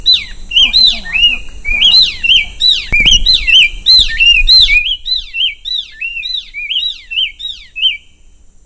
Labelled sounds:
White-chested Babbler (Pellorneum rostratum)
- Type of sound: call, song
- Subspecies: macropterum
- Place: Rainforest Discovery Center, Forest Trail, Sepilok, Sandakan, Sabah, Malaysia
- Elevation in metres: 20
- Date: 2015-01-09 15:30